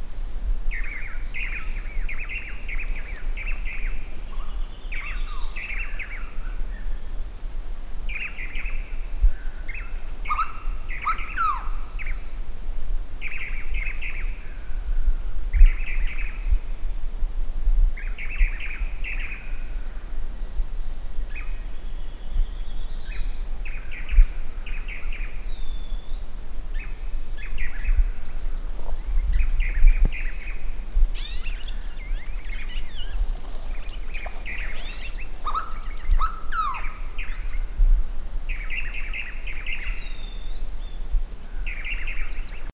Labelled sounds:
Hooded Berryeater (Carpornis cucullata)
- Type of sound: song